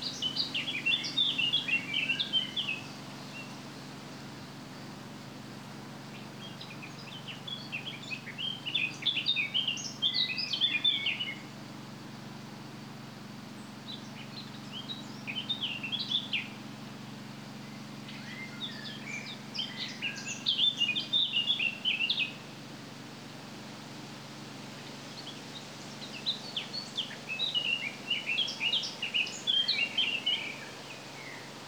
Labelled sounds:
Eurasian Blackcap (Sylvia atricapilla)
- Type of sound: song